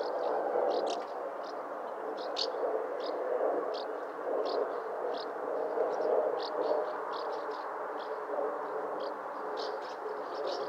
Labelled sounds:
Common House Martin (Delichon urbicum)
- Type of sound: flight call